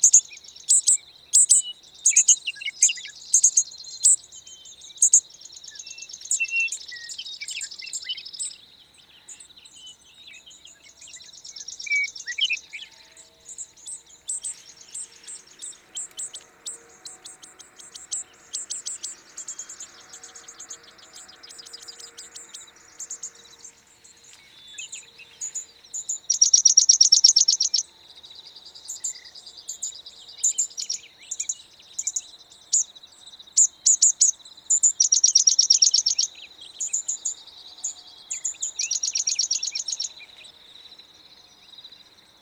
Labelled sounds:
Worthen's Sparrow (Spizella wortheni)
- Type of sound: dawn song